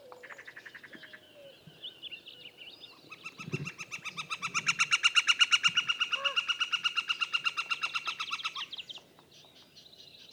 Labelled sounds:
Northern Raven (Corvus corax)
- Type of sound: call